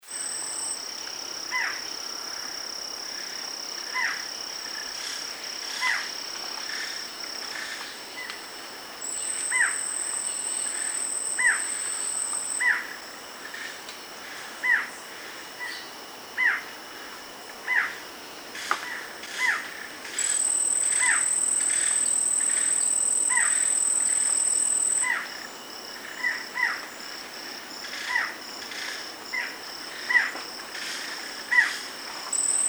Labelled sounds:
Mouse-colored Antshrike (Thamnophilus murinus)
- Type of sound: call
- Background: Phaethornis sp. (bourcieri?)
- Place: São Gabriel da Cachoeira, Amazonas, Brazil
- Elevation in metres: 70
- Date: 1998-12-21 11:19
- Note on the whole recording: right bank of rio Negro - terra firme forest - pair calling